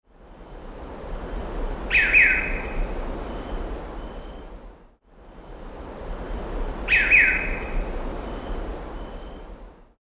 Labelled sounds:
Rufous Piha (Lipaugus unirufus)
- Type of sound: call
- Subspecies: castaneotinctus
- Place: Esmeraldas: Corriente Grande, Salto del Bravo, Río Bravo, Ecuador
- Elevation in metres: 120
- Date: 1999-11-15